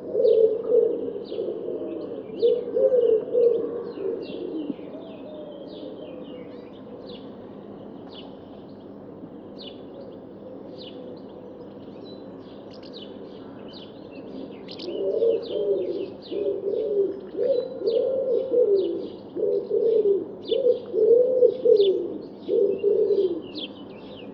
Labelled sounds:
Common Wood Pigeon (Columba palumbus)
- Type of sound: song